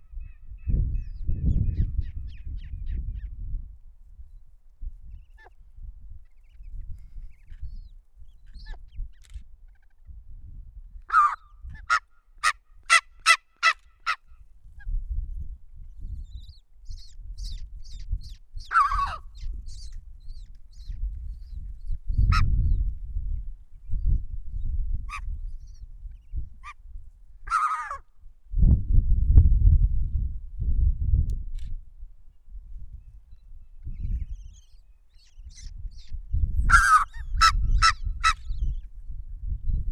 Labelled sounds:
Brown Skua (Stercorarius antarcticus)